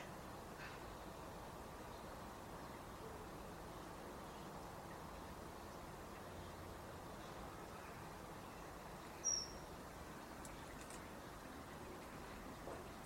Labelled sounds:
Dunnock (Prunella modularis)
- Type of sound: begging call